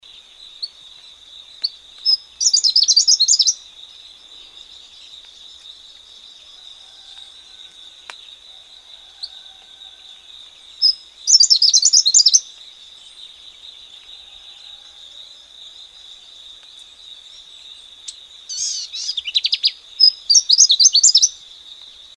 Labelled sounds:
Souimanga Sunbird (Cinnyris sovimanga)
- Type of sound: song
- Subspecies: sovimanga
- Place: Andasibe, Perinet, Toamasina, Madagascar
- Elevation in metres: 950
- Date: 2013-11-07 10:00